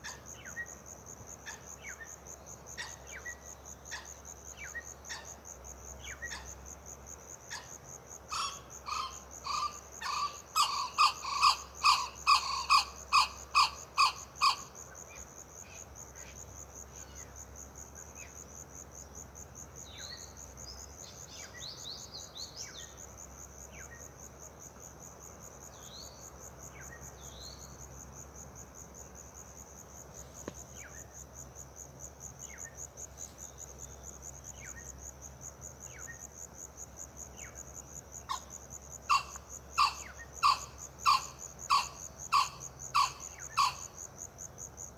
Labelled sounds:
Blue-winged Kookaburra (Dacelo leachii)